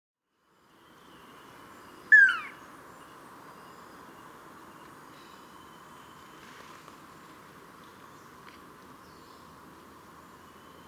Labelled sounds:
Lance-tailed Manakin (Chiroxiphia lanceolata)
- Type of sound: call
- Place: Metropolitan Park, Panama city, Panama
- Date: 2015-02-24 7:00